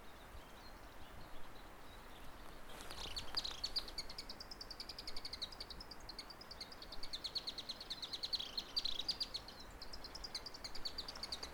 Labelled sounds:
Buff-winged Cinclodes (Cinclodes fuscus)